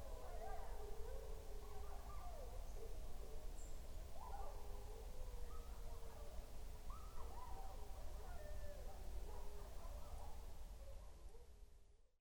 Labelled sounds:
Song Thrush (Turdus philomelos)
- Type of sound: nocturnal flight call